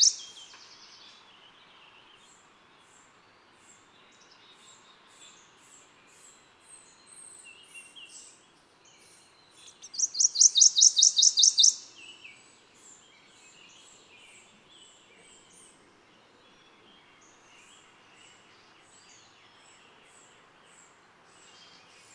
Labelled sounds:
Prothonotary Warbler (Protonotaria citrea)